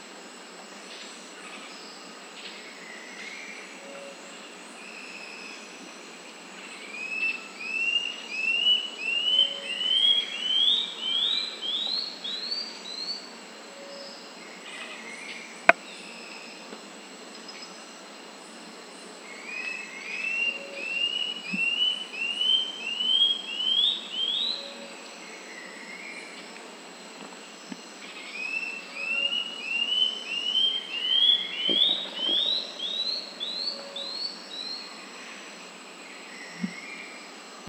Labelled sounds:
Common Scale-backed Antbird (Willisornis poecilinotus)
- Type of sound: song